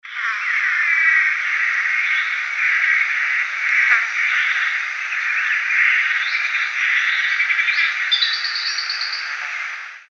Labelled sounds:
Blue Manakin (Chiroxiphia caudata)
- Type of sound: song
- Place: Ocampos, San Rafael, Itapua, Paraguay
- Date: 2001-10-18